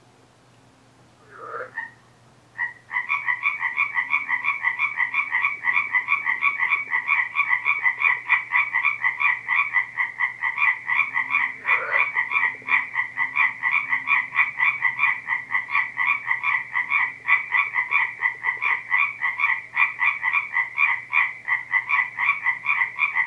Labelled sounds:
Hyla intermedia
- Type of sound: advertisement call
- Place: Acquapendente, Italy
- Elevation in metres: 400
- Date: 2024-03-22 23:30